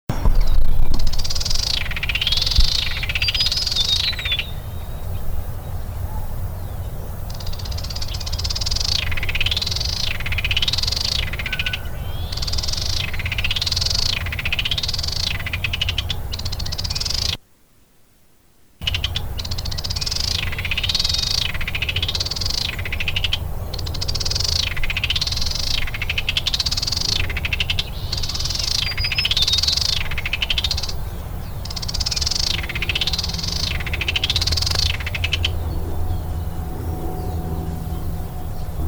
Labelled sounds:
Apolinar's Wren (Cistothorus apolinari)
- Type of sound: duet, song
- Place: Humedal Laguna del Neuta, Soacha, Cundinamarca, Colombia
- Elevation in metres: 2600
- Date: 2003-05-25